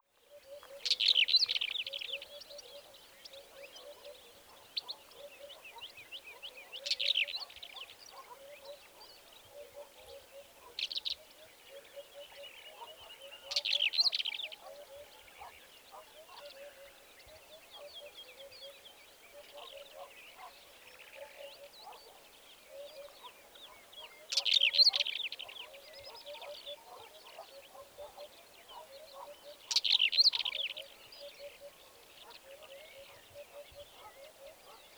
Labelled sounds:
Western Black-eared Wheatear (Oenanthe hispanica)
- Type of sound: song
- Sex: male
- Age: adult
- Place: Páramos del Duratón (near Burgomillodo), Segovia, Castilla y León, Spain
- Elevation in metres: 1000
- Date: 2023-05-01 08:00
- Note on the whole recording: Dark morph male